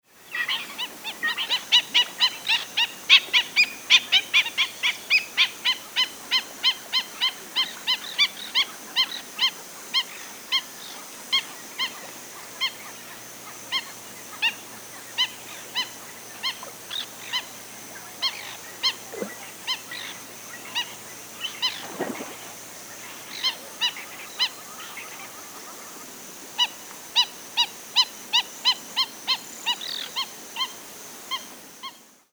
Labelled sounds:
Black-winged Stilt (Himantopus himantopus)
- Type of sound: call
- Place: Bushwillow Estate, Vaalkop Dam Nature Reserve, near Beestekraal, North West, South Africa
- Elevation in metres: 1000
- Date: 2015-12-24 08:00
- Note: A bird calling while standing in shallow water in a secluded bay, next to a roost of White-winged Terns. May be concerned about an African Fish Eagle passing overhead